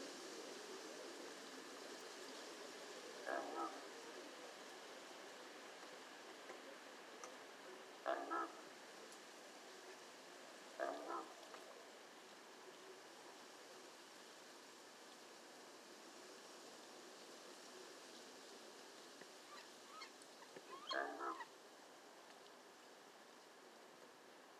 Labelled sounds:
Northern Raven (Corvus corax)
- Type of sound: call